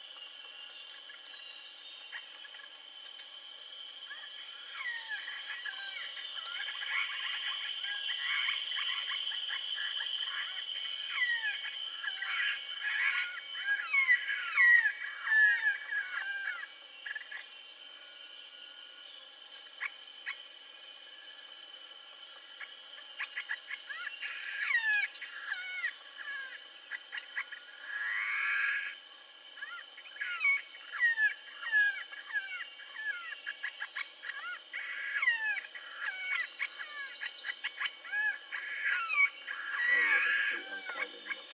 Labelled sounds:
Raffles's Malkoha (Rhinortha chlorophaea)